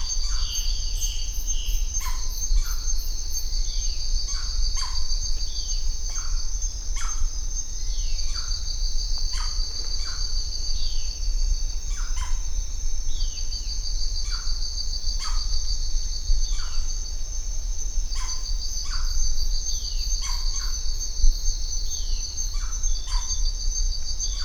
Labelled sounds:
Stresemann's Bristlefront (Merulaxis stresemanni)
- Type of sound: call